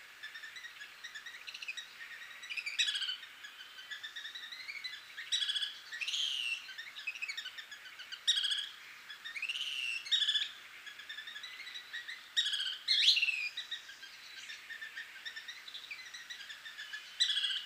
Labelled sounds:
Thick-billed Kingbird (Tyrannus crassirostris)
- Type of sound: call